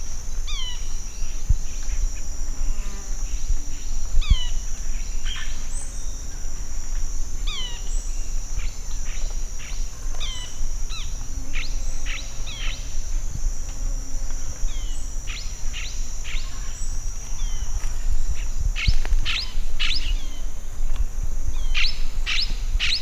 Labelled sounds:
Dusky-chested Flycatcher (Myiozetetes luteiventris)